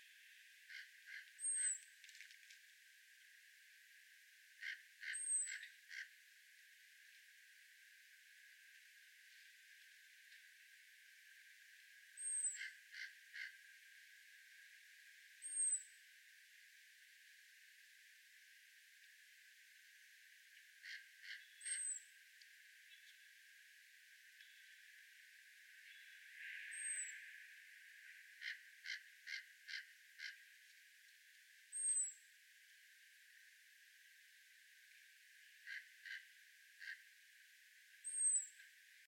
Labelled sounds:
American Robin (Turdus migratorius)
- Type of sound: alarm call
- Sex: male
- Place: San Francisco, San Francisco County, California, United States
- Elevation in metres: 80
- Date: 2015-08-02 20:00
- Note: Natural vocalizations by adult male perched on antenna on neighbor's roof. Filtered out low frequency airplane noise